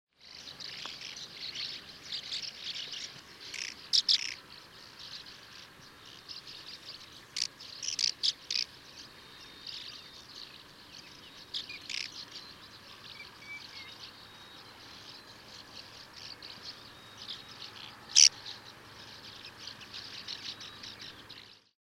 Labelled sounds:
Streak-throated Swallow (Petrochelidon fluvicola)